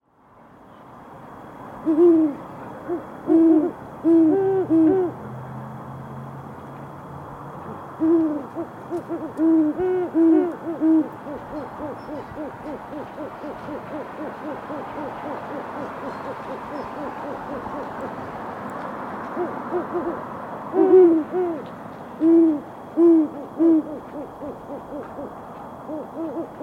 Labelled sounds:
Great Horned Owl (Bubo virginianus)
- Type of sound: song
- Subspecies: pallescens
- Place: Vista del Monte Neighborhood, Tucson, Pima County, Arizona, United States
- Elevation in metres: 750
- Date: 2022-10-26 18:06